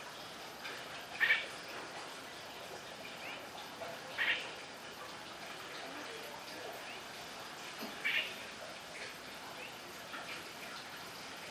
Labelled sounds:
Variable Oriole (Icterus pyrrhopterus)
- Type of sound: call